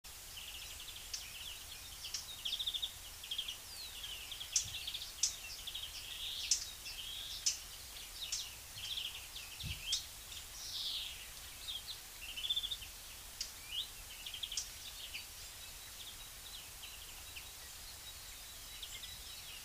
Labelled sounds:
European Greenfinch (Chloris chloris)
- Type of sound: subsong
- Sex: male
- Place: arroyo algarbe, hinojos, huelva, andalucía, Spain
- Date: 2016-01-14